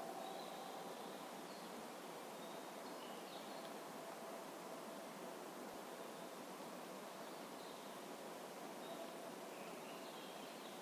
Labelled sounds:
Tawny Owl (Strix aluco)
- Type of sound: song